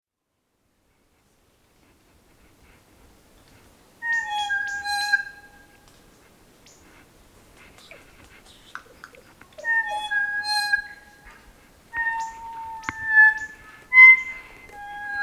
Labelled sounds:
North Island Kokako (Callaeas wilsoni)
- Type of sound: call, duet, song
- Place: Waipapa Ecological Area, Pureora Forest, North Island, New Zealand
- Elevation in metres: 300
- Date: 2010-01-01 07:00